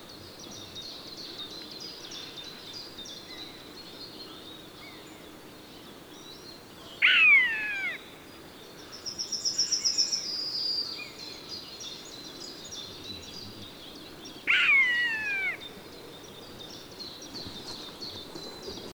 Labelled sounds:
Common Buzzard (Buteo buteo)
- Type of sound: call